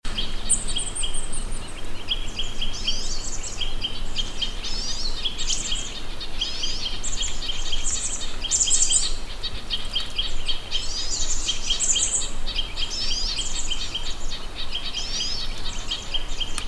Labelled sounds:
Red Crossbill (Loxia curvirostra)
- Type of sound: call
- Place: Rocky Point Bird Observatory, Metchosin, Vancouver Island, BC, Canada
- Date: 2012-08-24 12:09